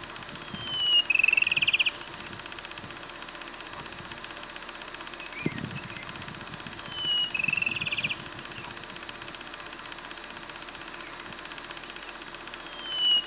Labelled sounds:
African Rock Pipit (Anthus crenatus)
- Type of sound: song